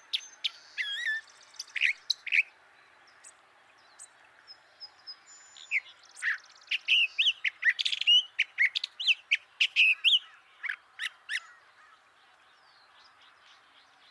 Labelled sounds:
California Thrasher (Toxostoma redivivum)
- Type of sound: song